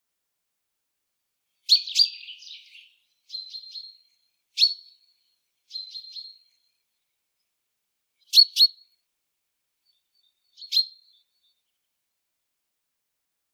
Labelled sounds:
Common Chaffinch (Fringilla coelebs)
- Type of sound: call
- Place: Essen-Werden, Ruhrgebiet, Nordrhein-Westfalen, Germany
- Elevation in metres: 90
- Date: 2015-02-17 12:52